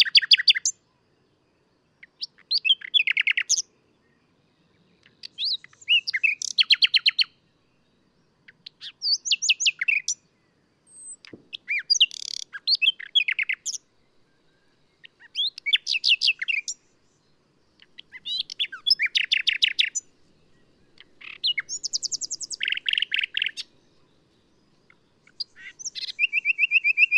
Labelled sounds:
Common Nightingale (Luscinia megarhynchos)
- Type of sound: song